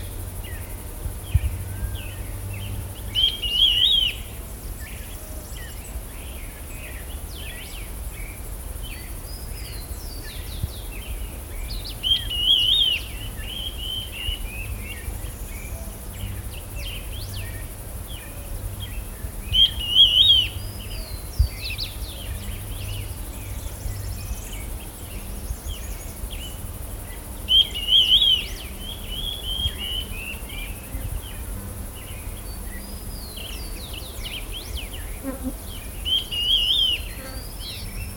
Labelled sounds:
Stripe-backed Antbird (Myrmorchilus strigilatus)
- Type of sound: duet